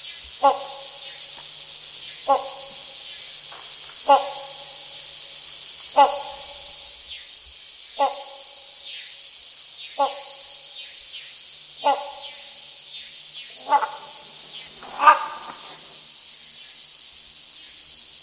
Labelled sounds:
Rhinoceros Hornbill (Buceros rhinoceros)
- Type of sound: call